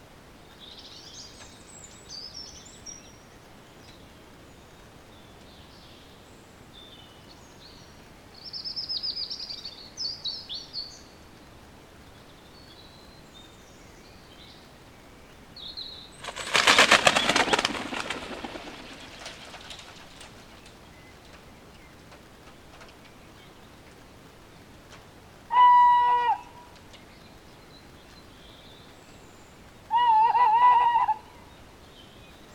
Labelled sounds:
Tawny Owl (Strix aluco)
- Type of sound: song